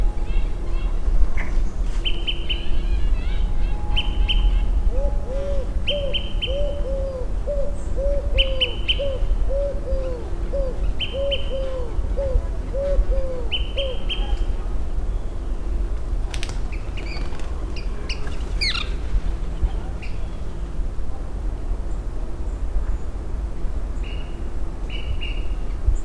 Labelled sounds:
Olive-sided Flycatcher (Contopus cooperi)
- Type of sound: call
- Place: Rocky Point Bird Observatory, Vancouver Island, BC, Canada
- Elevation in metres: 10
- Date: 2012-07-26 08:30